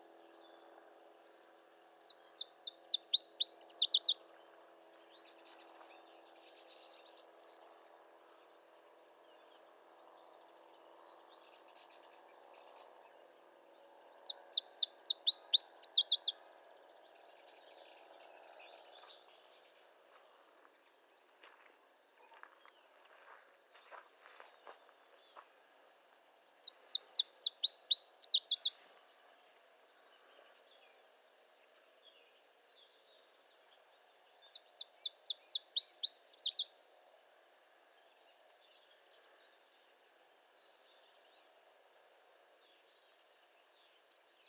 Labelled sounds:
Iberian Chiffchaff (Phylloscopus ibericus)
- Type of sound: song
- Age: adult
- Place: Ervedal, Avis, Portalegre, Portugal
- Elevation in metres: 200
- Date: 2023-02-21 09:00
- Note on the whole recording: Editing: High-pass filter. Same recording as in XC782220